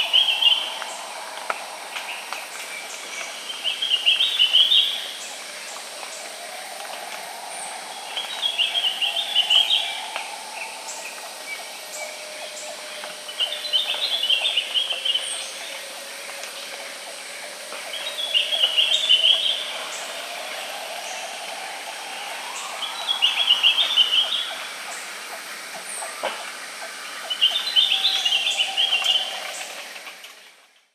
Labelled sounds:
Spectacled Bulbul (Ixodia erythropthalmos)
- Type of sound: song